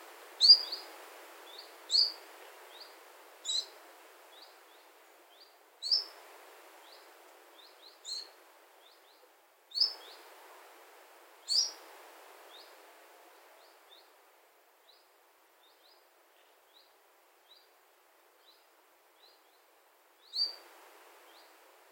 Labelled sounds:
Common Chiffchaff (Phylloscopus collybita)
- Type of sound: call